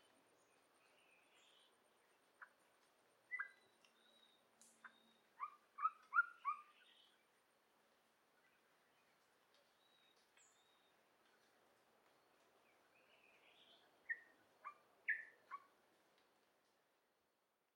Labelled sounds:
Western Nicator (Nicator chloris)
- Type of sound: song